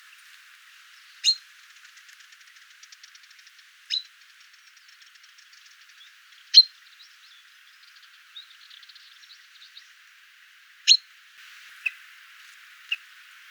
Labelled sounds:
Common Chaffinch (Fringilla coelebs)
- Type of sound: call, flight call
- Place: Isola del Giglio (near Arenella), Provincia di Grosseto, Toscana, Italy
- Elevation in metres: 40
- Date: 2015-03-30 16:30